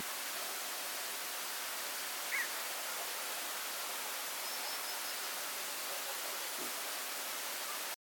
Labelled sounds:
Little Bittern (Ixobrychus minutus)
- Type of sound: nocturnal flight call
- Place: Solsonès (near Solsona), Lleida, Catalunya, Spain
- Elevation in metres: 700
- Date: 2021-07-10 03:30